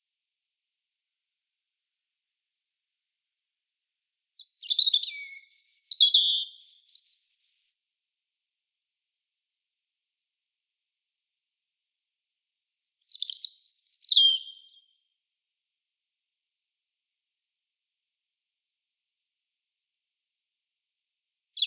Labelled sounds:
European Robin (Erithacus rubecula)
- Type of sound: song